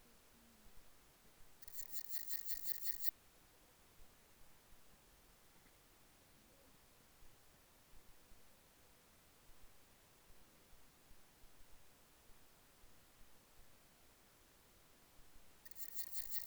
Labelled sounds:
Panaitoliko Greek Bush-cricket (Parnassiana panaetolikon)